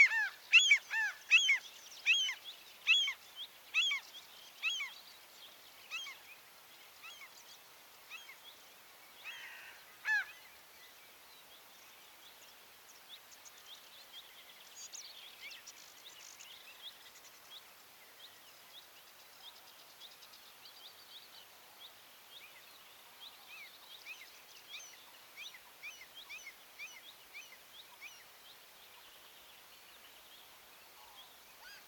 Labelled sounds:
Common Gull (Larus canus)
- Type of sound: alarm call